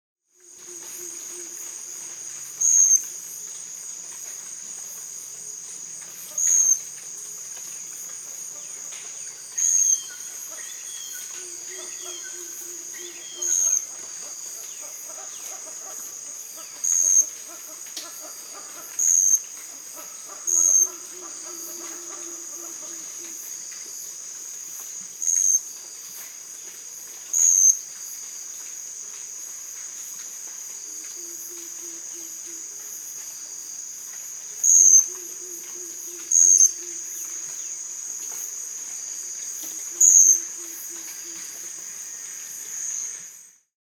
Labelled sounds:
Moluccan Dwarf Kingfisher (Ceyx lepidus)
- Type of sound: call
- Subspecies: uropygialis
- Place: Weda, Central Halmahera, North Maluku, Indonesia
- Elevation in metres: 80
- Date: 2019-09-01 07:00